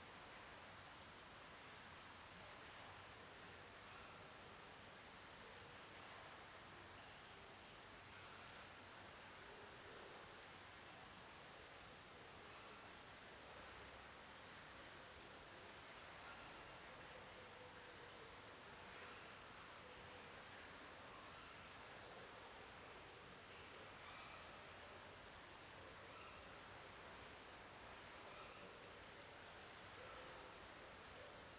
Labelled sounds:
Tawny Owl (Strix aluco)